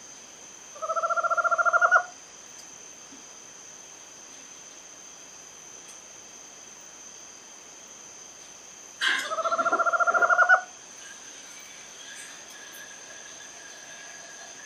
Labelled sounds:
Tropical Screech Owl (Megascops choliba)
- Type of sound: song